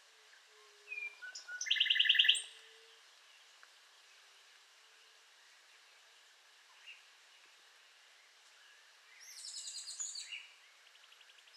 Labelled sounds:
Sinaloa Wren (Thryophilus sinaloa)
- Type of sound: song